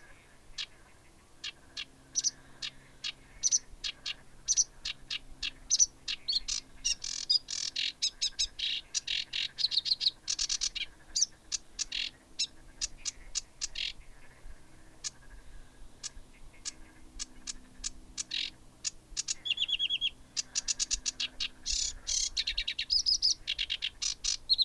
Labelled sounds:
Sedge Warbler (Acrocephalus schoenobaenus)